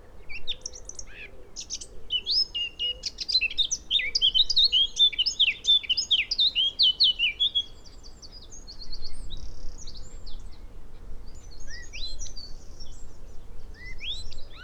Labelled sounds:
Eurasian Blackcap (Sylvia atricapilla)
- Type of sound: song